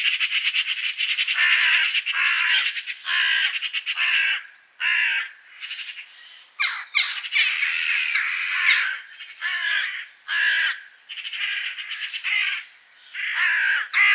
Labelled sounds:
Eurasian Magpie (Pica pica)
- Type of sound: alarm call